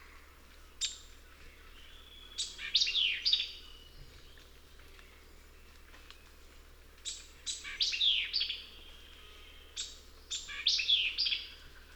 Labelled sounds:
White-eyed Vireo (Vireo griseus)
- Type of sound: song